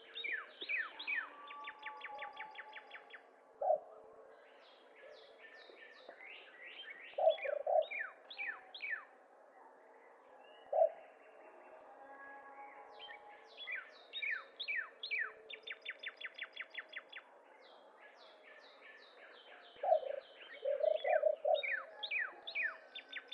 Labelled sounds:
Russet-crowned Motmot (Momotus mexicanus)